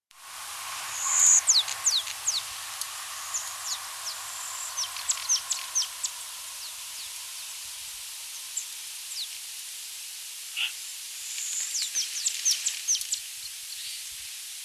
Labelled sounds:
Ash-breasted Sierra Finch (Geospizopsis plebejus)
- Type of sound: song
- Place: Juliaca area, Puno, Peru
- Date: 2009-08-04 06:00
- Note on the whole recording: ID certainty 100%. (Archiv. tape 548 side A track 22 seq. A)